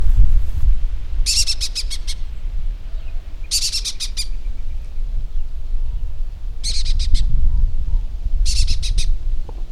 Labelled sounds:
Lesser Kestrel (Falco naumanni)
- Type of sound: call
- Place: Crociletto Soragna Parma Italy, Italy
- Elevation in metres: 25
- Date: 2011-05-01 09:00
- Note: 2nd year male